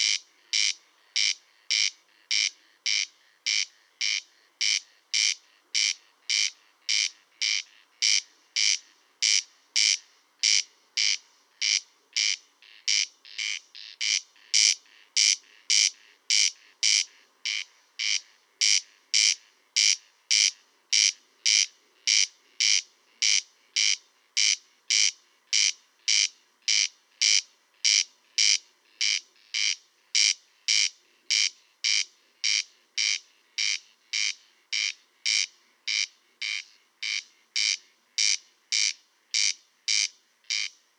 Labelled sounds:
Corn Crake (Crex crex)
- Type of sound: song